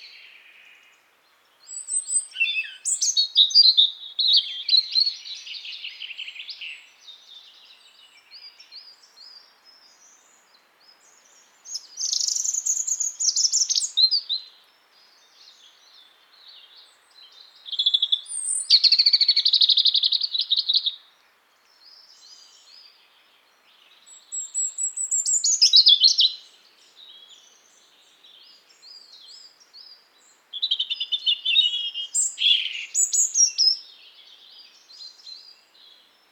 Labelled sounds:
European Robin (Erithacus rubecula)
- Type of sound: song